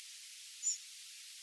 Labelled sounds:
European Pied Flycatcher (Ficedula hypoleuca)
- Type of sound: nocturnal flight call
- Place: Bremerhaven, Bremen, Germany
- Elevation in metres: 10
- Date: 2021-05-12 02:00